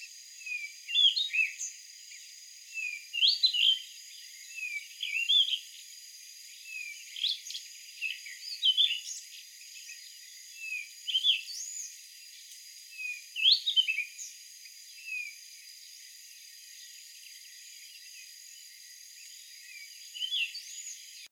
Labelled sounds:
Cape Robin-Chat (Cossypha caffra)
- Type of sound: call